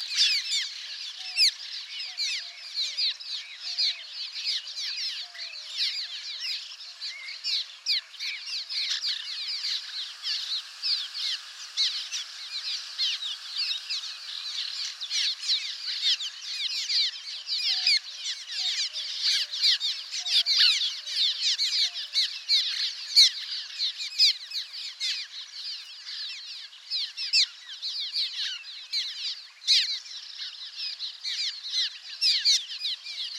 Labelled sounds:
American Cliff Swallow (Petrochelidon pyrrhonota)
- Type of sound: call